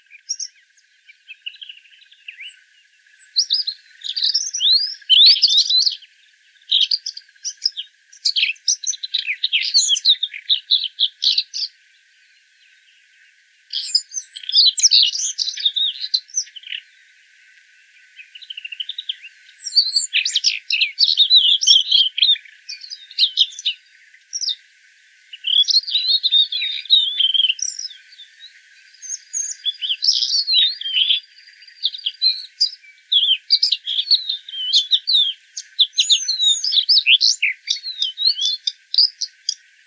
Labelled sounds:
Red-backed Shrike (Lanius collurio)
- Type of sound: song
- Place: Ventersdorp, Southern DC, North West, South Africa
- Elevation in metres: 1400
- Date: 2018-12-11 06:30